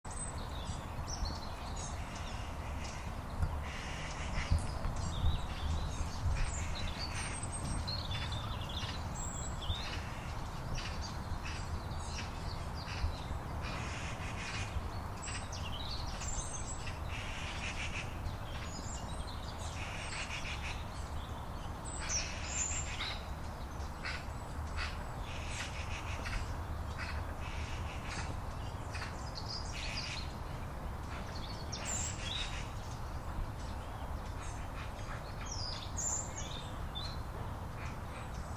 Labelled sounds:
Eurasian Magpie (Pica pica)
- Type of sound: call
- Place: parque del alamillo, sevilla, andalucía, Spain
- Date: 2014-11-10